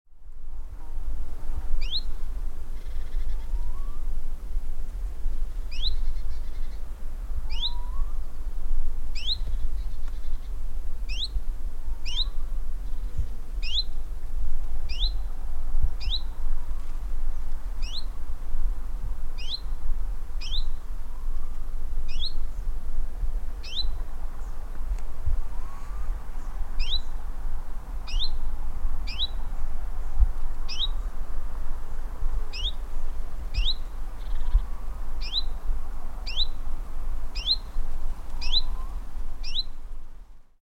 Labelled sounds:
Common Chiffchaff (Phylloscopus collybita)
- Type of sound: call
- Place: sierra de Andujar, La Lancha (Andalucia), Spain
- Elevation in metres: 420
- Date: 2013-02-05